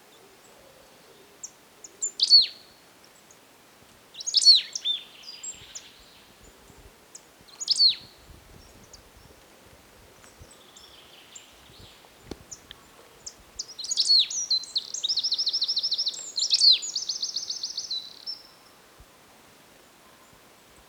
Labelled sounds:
Marsh Tit (Poecile palustris)